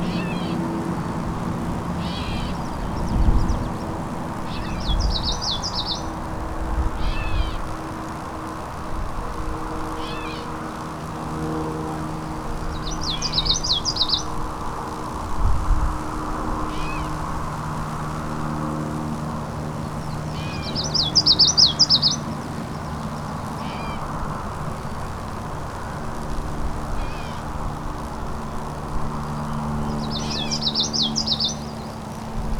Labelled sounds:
Common Yellowthroat (Geothlypis trichas)
- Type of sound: song